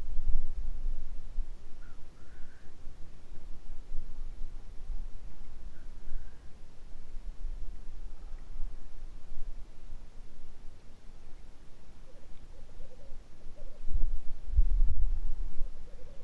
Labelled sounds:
Black Grouse (Lyrurus tetrix)